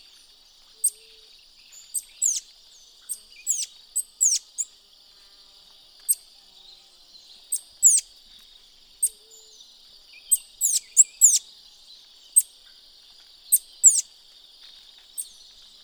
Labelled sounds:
Buff-bellied Tanager (Thlypopsis inornata)
- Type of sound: dawn song